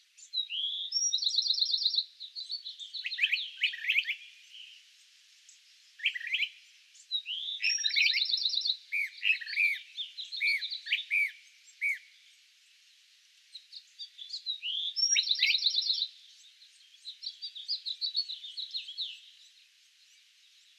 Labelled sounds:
Bewick's Wren (Thryomanes bewickii)
- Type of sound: song